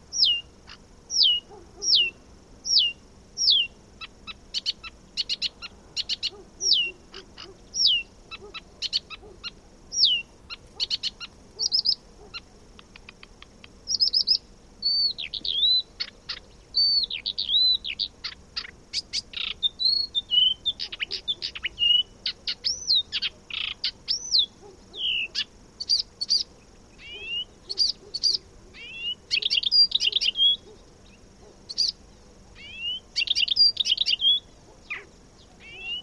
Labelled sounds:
Blyth's Reed Warbler (Acrocephalus dumetorum)
- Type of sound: song